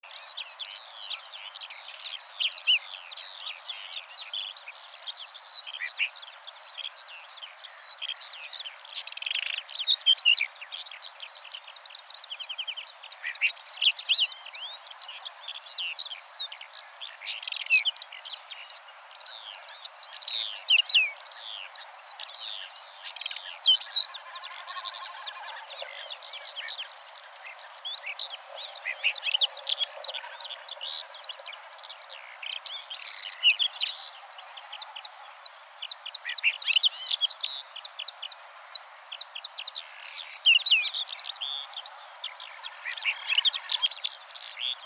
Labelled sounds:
Whinchat (Saxicola rubetra)
- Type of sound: song
- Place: Khvadukasy, Krasnochetayskiy rayon, Chuvashia, Russian Federation
- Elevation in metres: 70
- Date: 2016-05-31 04:00